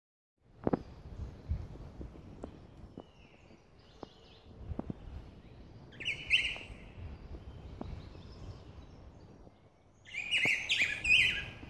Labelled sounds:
Yellow Grosbeak (Pheucticus chrysopeplus)
- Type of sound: song
- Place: Parque Regional Municipal (Astillero De San Marcos), San Marcos, Guatemala
- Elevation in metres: 2700
- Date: 2018-04-21 08:30